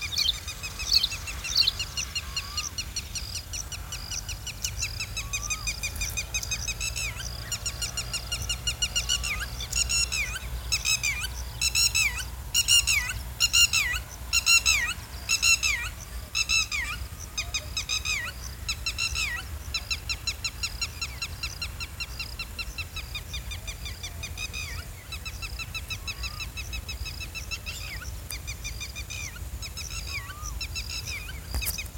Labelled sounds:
Red-wattled Lapwing (Vanellus indicus)